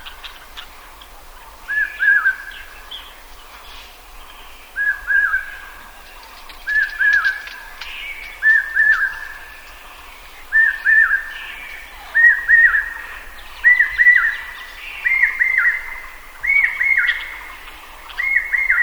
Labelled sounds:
Large Hawk-Cuckoo (Hierococcyx sparverioides)
- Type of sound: song